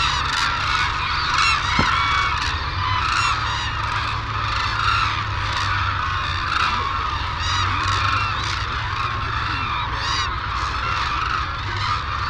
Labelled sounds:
Hooded Crane (Grus monacha)